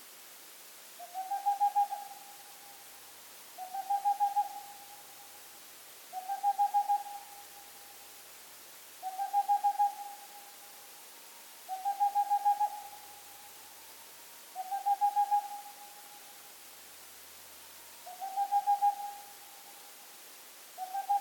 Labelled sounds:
Boreal Owl (Aegolius funereus)
- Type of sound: song